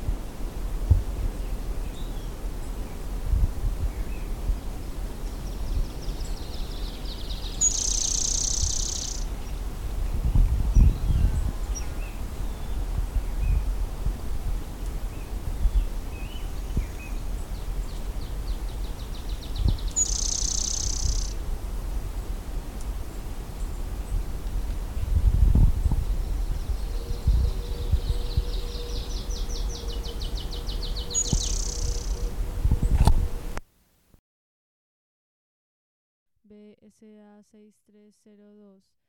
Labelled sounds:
White-sided Flowerpiercer (Diglossa albilatera)